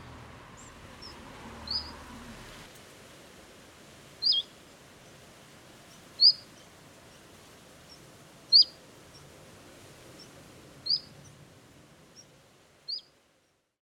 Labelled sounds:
Common Chiffchaff (Phylloscopus collybita)